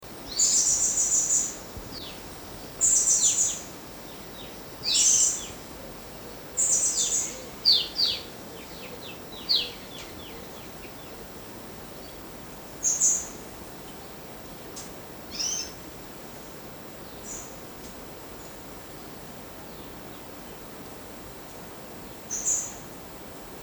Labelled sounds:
Vella Lavella White-eye (Zosterops vellalavella)
- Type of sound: call
- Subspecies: vellalavella
- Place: Maravari, Vella Lavella, Solomon Islands
- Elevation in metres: 20